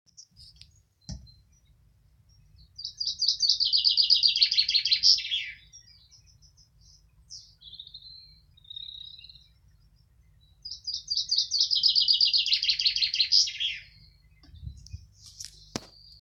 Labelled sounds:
Common Chaffinch (Fringilla coelebs)
- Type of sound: song
- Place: North Kesteven District (near North Hykeham), Lincolnshire, England, United Kingdom
- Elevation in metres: 10
- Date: 2018-04-19 11:30